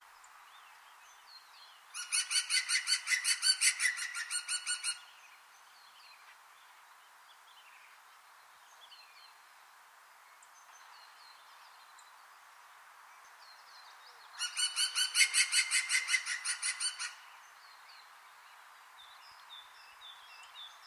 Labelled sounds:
European Green Woodpecker (Picus viridis)
- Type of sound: song
- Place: Lublin, Lublin County, Lublin Voivodeship, Poland
- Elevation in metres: 200
- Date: 2014-04-18 10:00